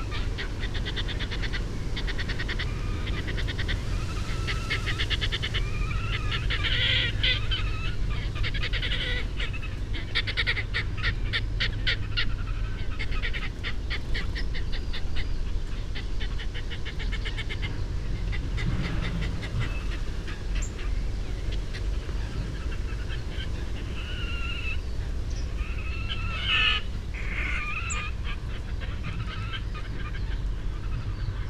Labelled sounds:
Red-necked Grebe (Podiceps grisegena)